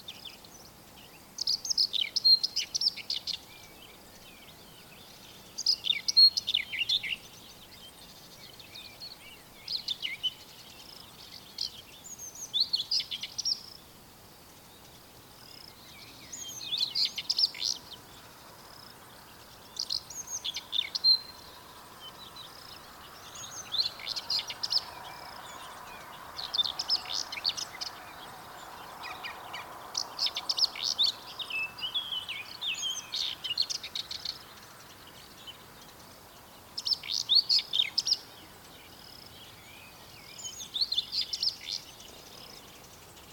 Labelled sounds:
Common Whitethroat (Curruca communis)
- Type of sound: song